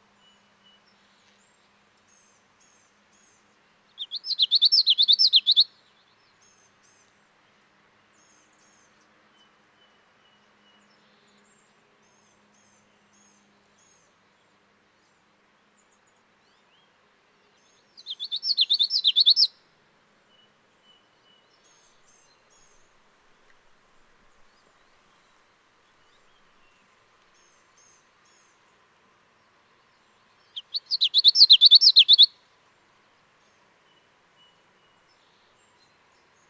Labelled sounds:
Common Yellowthroat (Geothlypis trichas)
- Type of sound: song